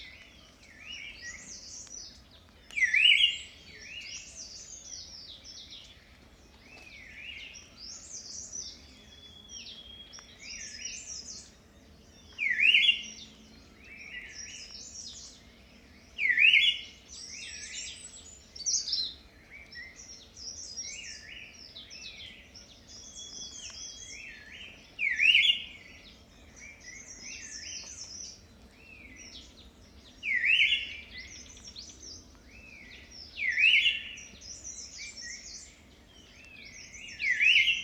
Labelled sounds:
Chestnut-crowned Laughingthrush (Trochalopteron erythrocephalum)
- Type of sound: song